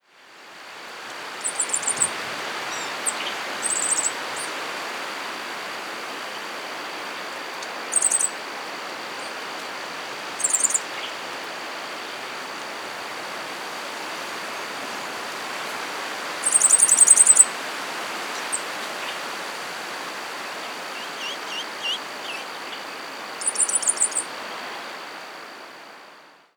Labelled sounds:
Yellow-faced Grassquit (Tiaris olivaceus)
- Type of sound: song
- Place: Hornito, Gualaca, Provincia de Chiriquí, Panama
- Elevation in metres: 1200
- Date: 2020-03-15 08:00